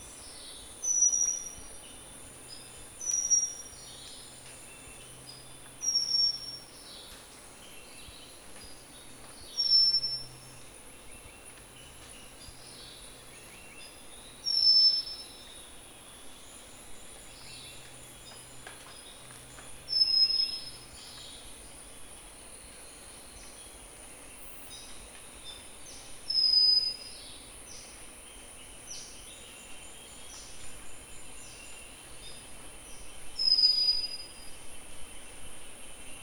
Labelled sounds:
Southern Nightingale-Wren (Microcerculus marginatus)
- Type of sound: song